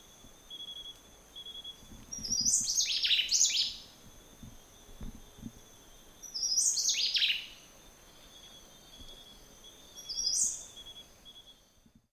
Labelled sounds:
Cabanis's Wren (Cantorchilus modestus)
- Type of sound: song